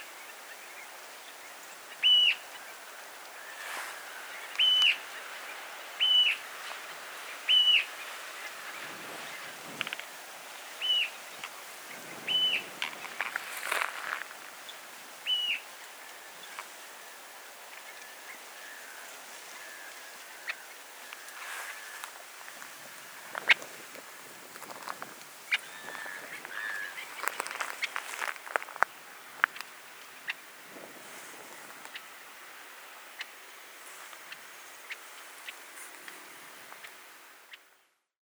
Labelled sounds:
Tschudi's Nightjar (Systellura decussata)